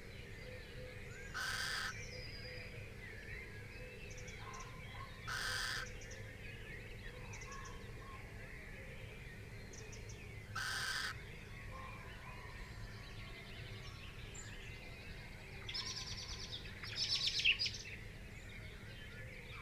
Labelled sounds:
Little Owl (Athene noctua)
- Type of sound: call